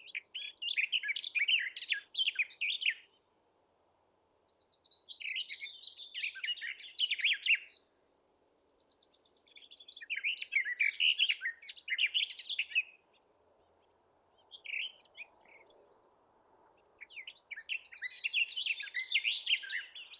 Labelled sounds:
Garden Warbler (Sylvia borin)
- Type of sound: song